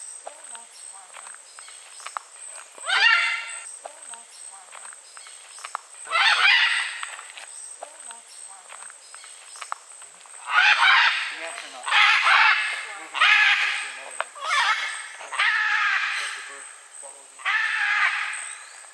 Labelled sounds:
Red-and-green Macaw (Ara chloropterus)
- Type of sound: call
- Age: adult
- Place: Potaro-Siparuni, Guyana
- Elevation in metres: 50
- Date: 2020-01-22 17:30
- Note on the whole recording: Calls from a pair while moving at top of canopy in tall trees